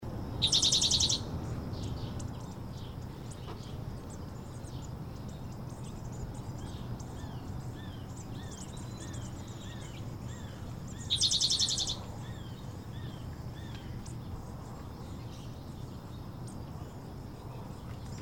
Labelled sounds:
Spotted Towhee (Pipilo maculatus)
- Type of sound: song
- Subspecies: megalonyx
- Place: Old Mission Dam, San Diego River, San Diego County, United States
- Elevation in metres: 100
- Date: 1995-07-08